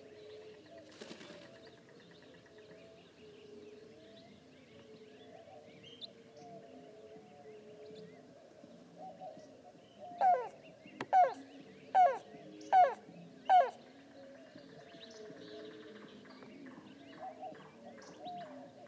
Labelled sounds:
Yellow-billed Cuckoo (Coccyzus americanus)
- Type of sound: song